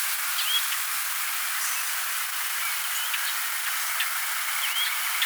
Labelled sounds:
Semipalmated Plover (Charadrius semipalmatus)
- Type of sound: call, flight call
- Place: Paredones, Ahome, Sinaloa, Mexico
- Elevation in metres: 0
- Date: 2020-01-13 07:30